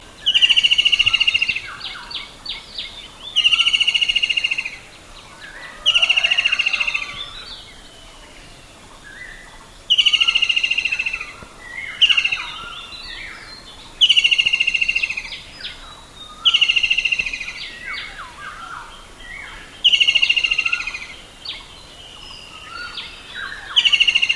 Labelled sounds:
White-throated Kingfisher (Halcyon smyrnensis)
- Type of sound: call
- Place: Narendrapur, West Bengal, India
- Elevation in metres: 10
- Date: 2013-03-17 08:00
- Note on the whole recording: Recorded on a clear morning in a village garden. Bird not seen. High resolution version available